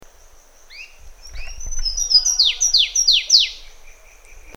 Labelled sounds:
Flavescent Warbler (Myiothlypis flaveola)
- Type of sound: canto
- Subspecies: flaveola
- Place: Área 6 - Consultoria Terracal, Guadalupe-PI, Piauí, Brazil
- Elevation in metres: 155
- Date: 2015-03-18 09:00